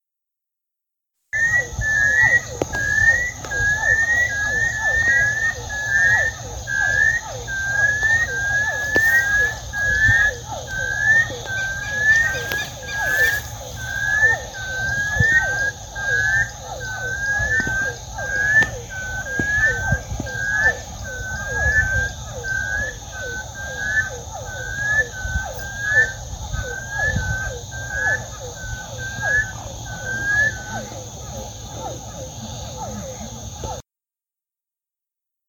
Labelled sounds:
Uniform Crake (Amaurolimnas concolor)
- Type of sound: song
- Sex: female, male, uncertain
- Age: adult, juvenile, uncertain
- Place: Pisicultura - Goiânia, Goiânia, Goiás, Brazil
- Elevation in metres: 700
- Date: 2022-01-10 07:30